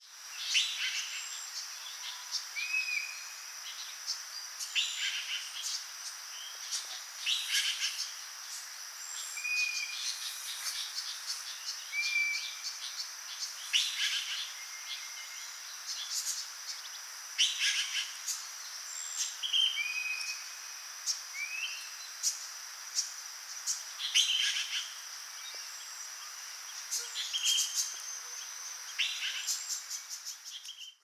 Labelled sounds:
Red-billed Blue Magpie (Urocissa erythroryncha)
- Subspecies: magnirostris
- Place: Ban Kaeng, Si Satchanalai District, Sukhothai, Thailand
- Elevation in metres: 180
- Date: 2021-12-29 10:30